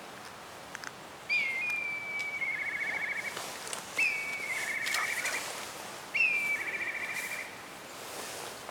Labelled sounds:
Black Kite (Milvus migrans)
- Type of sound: call, flight call
- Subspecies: lineatus
- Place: Ulaanbaatar, Khan-Uul, Ulaanbaatar, Mongolia
- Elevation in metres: 2000
- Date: 2022-08-25 12:00